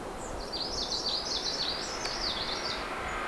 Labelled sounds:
Two-barred Warbler (Phylloscopus plumbeitarsus)
- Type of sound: song
- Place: Rechka Mishiha village at Baikal Ringing Station, Tankhoy, Irkutsk, Russian Federation
- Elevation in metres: 461
- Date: 2018-05-27 12:52